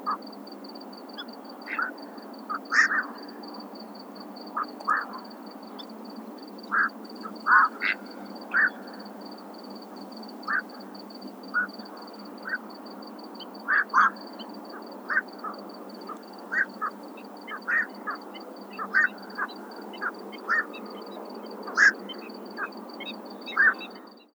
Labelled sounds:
Squacco Heron (Ardeola ralloides)